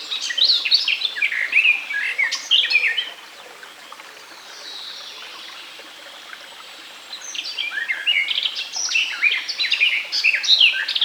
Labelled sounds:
Garden Warbler (Sylvia borin)
- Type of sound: song